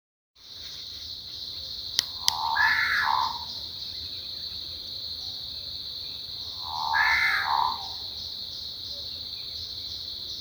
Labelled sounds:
East Coast Boubou (Laniarius sublacteus)
- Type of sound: call, song
- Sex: female, male
- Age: adult
- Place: Kwamkoro, Muheza, Tanga Region, Tanzania
- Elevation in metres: 1000
- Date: 2021-02-21 09:30